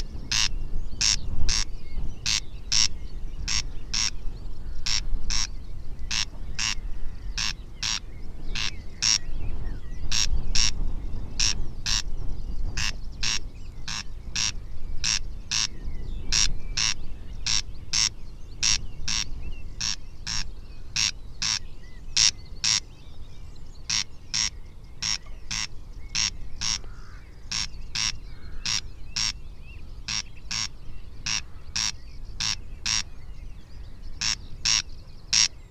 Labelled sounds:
Corn Crake (Crex crex)
- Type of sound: song